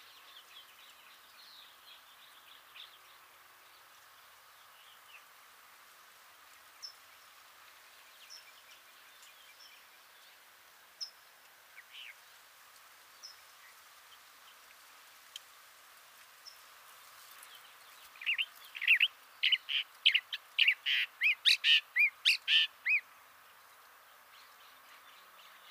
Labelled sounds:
California Thrasher (Toxostoma redivivum)
- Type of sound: song